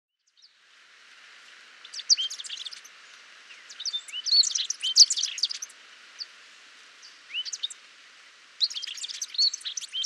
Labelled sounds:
White-vented Euphonia (Euphonia minuta)
- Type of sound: song
- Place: Altos del Maria area, Panama
- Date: 2015-02-26 14:00